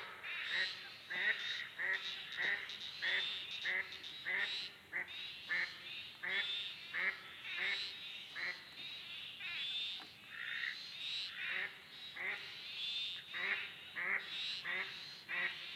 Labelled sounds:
Pacific Black Duck (Anas superciliosa)